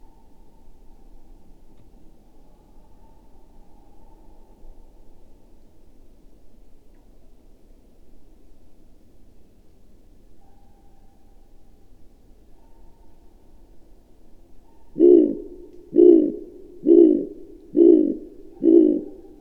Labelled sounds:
Great Grey Owl (Strix nebulosa)
- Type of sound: song